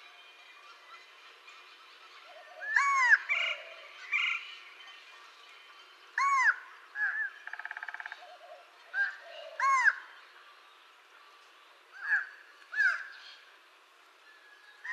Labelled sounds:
Sinaloa Crow (Corvus sinaloae)
- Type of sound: call